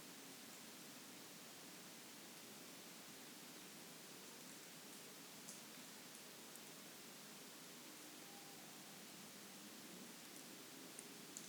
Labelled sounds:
Tawny Owl (Strix aluco)
- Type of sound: song